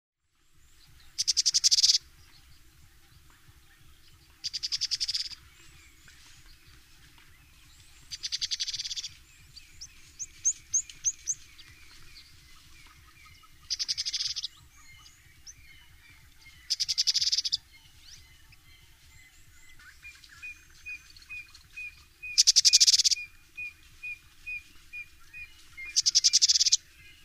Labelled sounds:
Red-cheeked Cordon-bleu (Uraeginthus bengalus)